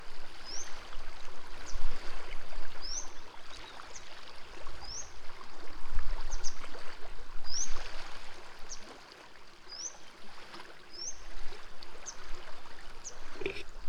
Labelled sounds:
Grey Wagtail (Motacilla cinerea)
- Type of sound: alarm call
- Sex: male
- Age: adult
- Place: Edsäter, Nordanstig Municipality, Gavleborg County, Sweden
- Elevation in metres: 10
- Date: 2022-05-24 12:00